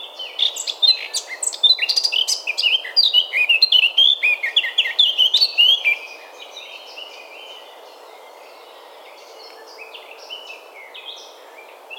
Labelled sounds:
Eurasian Blackcap (Sylvia atricapilla)
- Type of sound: song